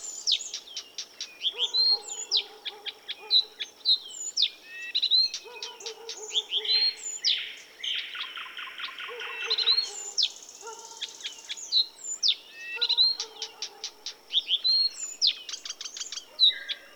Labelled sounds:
Blyth's Reed Warbler (Acrocephalus dumetorum)